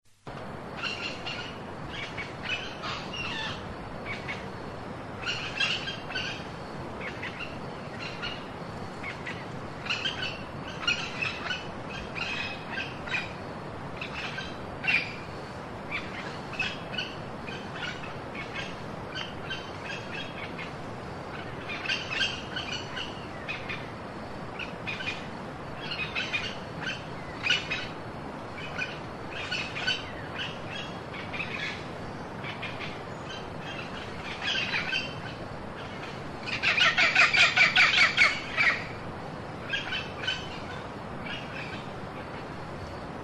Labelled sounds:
Scaly-naped Amazon (Amazona mercenarius)
- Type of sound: call
- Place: Manu Road nr San Pedro, Peru
- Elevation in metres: 1300
- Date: 2006-05-19 09:00